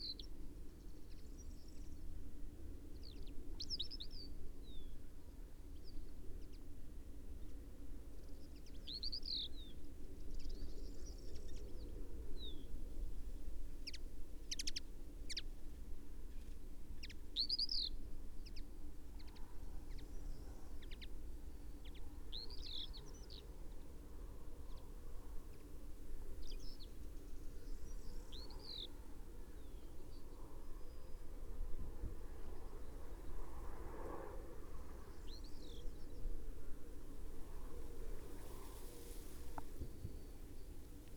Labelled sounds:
Eurasian Skylark (Alauda arvensis)
- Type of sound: call, flight call
- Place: Ryedale District (near Helperthorpe), North Yorkshire, England, United Kingdom
- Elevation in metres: 110
- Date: 2017-07-21 06:48